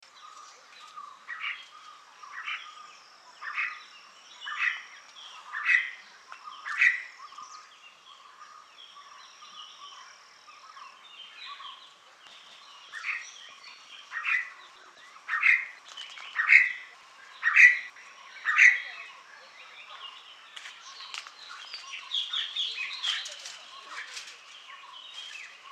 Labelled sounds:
Red Spurfowl (Galloperdix spadicea)
- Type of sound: call
- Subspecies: stewarti
- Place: Nr Munnar (not exact location) Kannan Devan Hills, Idukki, Kerala, India
- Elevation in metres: 1500
- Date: 2016-02-04 12:25